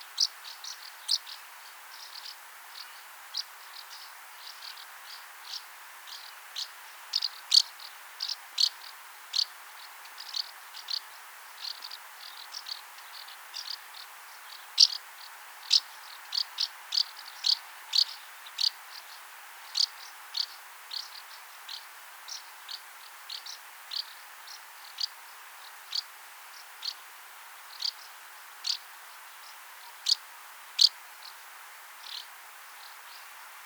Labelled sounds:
Common House Martin (Delichon urbicum)